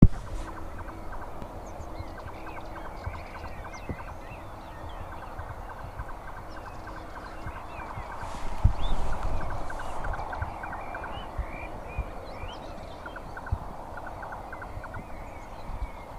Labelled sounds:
Red-necked Nightjar (Caprimulgus ruficollis)
- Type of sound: song
- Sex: male
- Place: vereda de los plateros, los palacios, sevilla, andalucía, Spain
- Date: 2014-05-06
- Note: Variated plantations but principally olive trees. Al amanecer. Mosaico de cultivos, principalmente olivos, campos harados y algo de vegetación natural